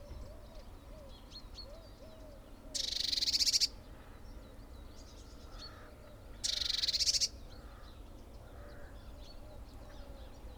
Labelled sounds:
Eurasian Blue Tit (Cyanistes caeruleus)
- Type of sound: call
- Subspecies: obscurus
- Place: Ryedale District, (near Helperthorpe) North Yorkshire, England, United Kingdom
- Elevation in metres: 80
- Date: 2021-01-10 08:57